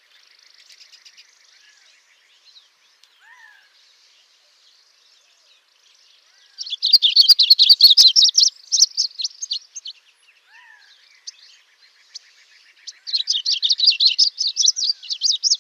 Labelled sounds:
Audubon's Warbler (Setophaga auduboni)